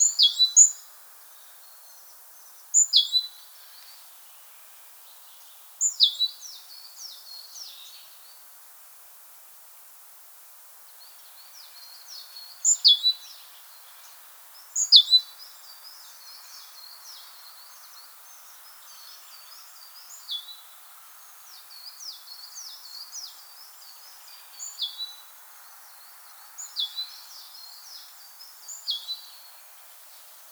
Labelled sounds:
Great Tit (Parus major)